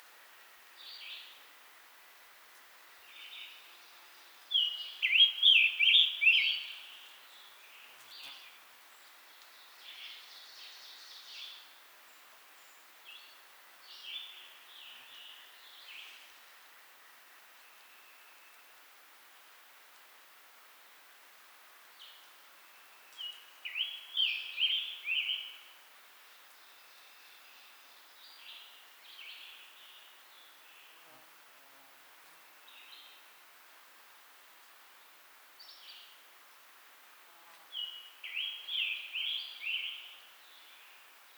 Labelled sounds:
Scarlet Tanager (Piranga olivacea)
- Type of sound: song
- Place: GWNF, Crisman Hollow Rd, Page County, Virginia, United States
- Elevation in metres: 550
- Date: 2023-05-11 15:09